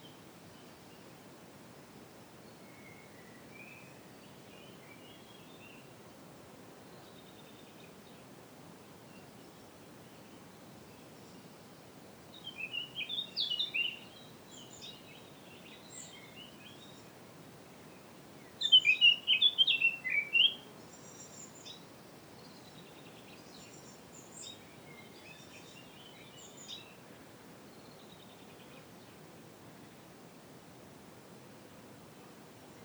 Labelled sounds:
Great Tit (Parus major)
- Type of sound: begging call